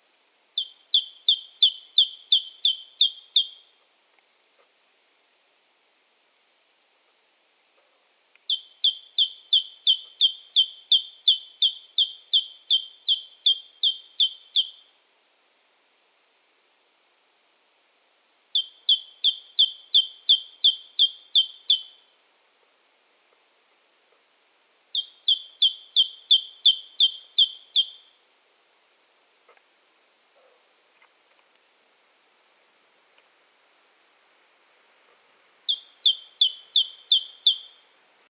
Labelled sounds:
Great Tit (Parus major)
- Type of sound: song